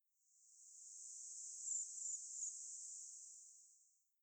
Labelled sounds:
Common Blackbird (Turdus merula)
- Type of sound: call, flight call, triple call
- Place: Tychy Hetmańska (near Tychy), Tychy, śląskie, Poland
- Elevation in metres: 260
- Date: 2019-03-31 03:30